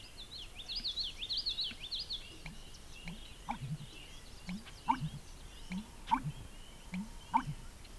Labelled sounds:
American Bittern (Botaurus lentiginosus)
- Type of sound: song
- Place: Kawartha Lakes (near Kirkfield), Kawartha Lakes, Ontario, Canada
- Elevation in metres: 260
- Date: 2023-05-26 21:00